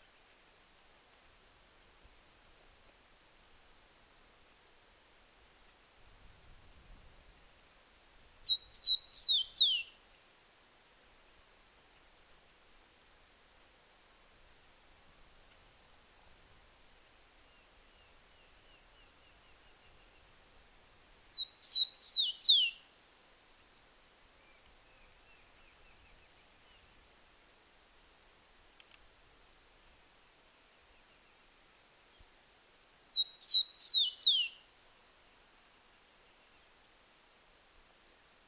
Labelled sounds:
Rufous-collared Sparrow (Zonotrichia capensis)
- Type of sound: song